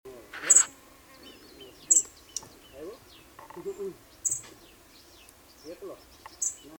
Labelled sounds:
Spotted Flycatcher (Muscicapa striata)
- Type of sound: call
- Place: saldi pond, India
- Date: 2011-10-21